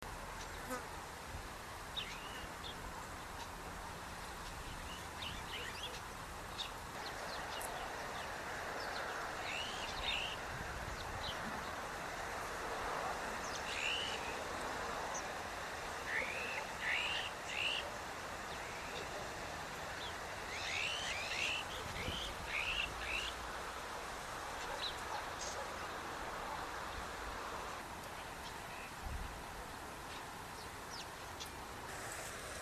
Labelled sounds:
Iberian Magpie (Cyanopica cooki)
- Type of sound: call
- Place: Paul de Lagos, Lagos, Faro, Portugal
- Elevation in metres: 30
- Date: 2018-08-23 18:54